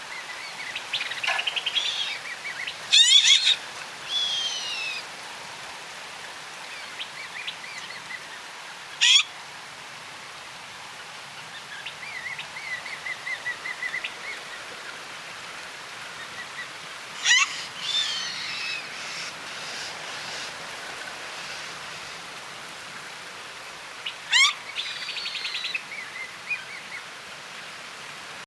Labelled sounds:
Black-billed Magpie (Pica hudsonia)
- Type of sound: begging call